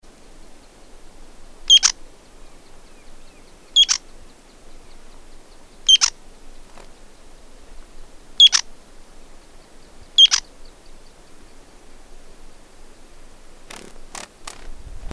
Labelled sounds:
Grey-backed Tachuri (Polystictus superciliaris)
- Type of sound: song
- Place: Alto Caparaó, Espírito Santo, Brazil
- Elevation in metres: 2600
- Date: 2016-09-23 07:30